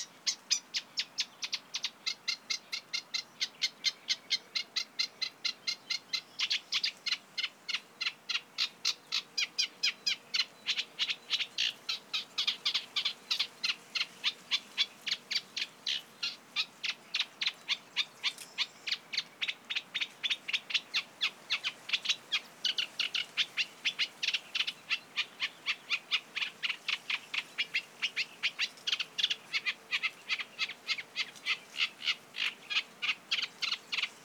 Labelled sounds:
Eurasian Reed Warbler (Acrocephalus scirpaceus)
- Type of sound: song